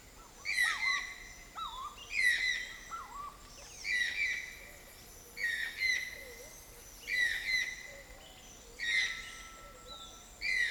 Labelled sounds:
Channel-billed Toucan (Ramphastos vitellinus)
- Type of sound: call